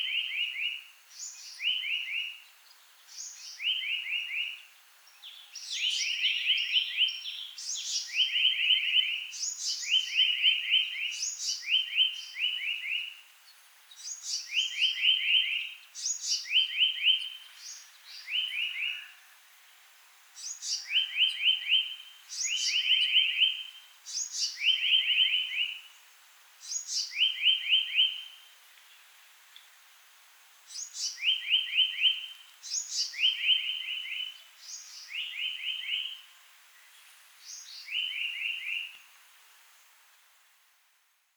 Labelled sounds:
Black-naped Monarch (Hypothymis azurea)
- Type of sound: song